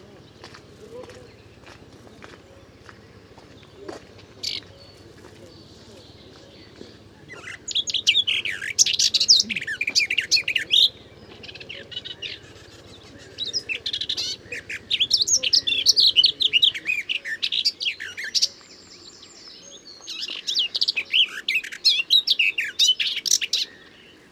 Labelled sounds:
Garden Warbler (Sylvia borin)
- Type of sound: song